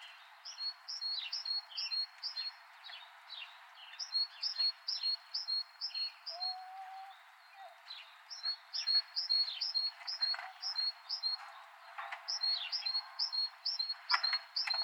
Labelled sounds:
Great Tit (Parus major)
- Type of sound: song